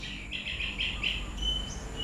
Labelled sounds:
Blue-throated Bee-eater (Merops viridis)
- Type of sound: flight call
- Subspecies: viridis
- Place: Stapok area of Batu Kawa, Bahagian Kuching, Sarawak, Malaysia
- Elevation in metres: 10
- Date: 2020-07-01 08:20
- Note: Bird taking off from a pole